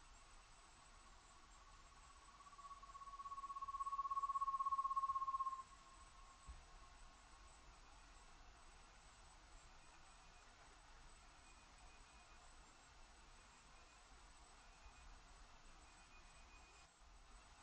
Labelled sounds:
Buff-fronted Owl (Aegolius harrisii)
- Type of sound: call